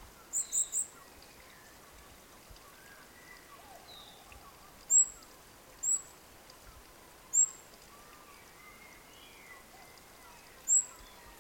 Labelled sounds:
Goldcrest (Regulus regulus)
- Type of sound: call